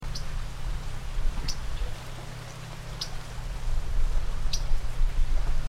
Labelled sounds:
Bahama Oriole (Icterus northropi)
- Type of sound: alarm call
- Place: Andros, Bahamas
- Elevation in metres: 0
- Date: 2010-04-28
- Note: near incomplete nest